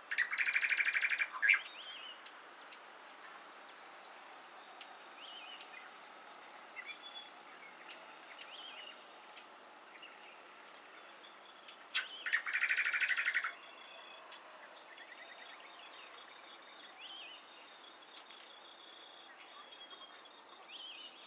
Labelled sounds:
Lesser Swamp Warbler (Acrocephalus gracilirostris)
- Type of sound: song